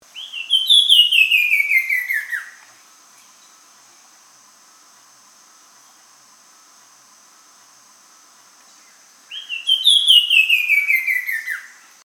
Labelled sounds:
Sumichrast's Wren (Hylorchilus sumichrasti)
- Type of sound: song
- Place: Santa María Jacatepec, Oaxaca, Mexico
- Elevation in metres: 50
- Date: 2013-01-16 07:30
- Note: Bird singing from among limestone outcrops